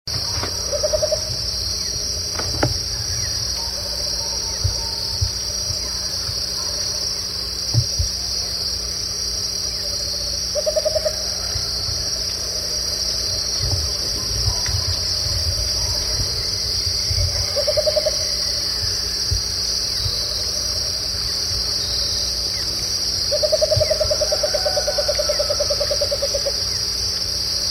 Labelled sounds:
Rufous-capped Motmot (Baryphthengus ruficapillus)
- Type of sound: song
- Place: Paraguay
- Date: 1995-03-12 5:27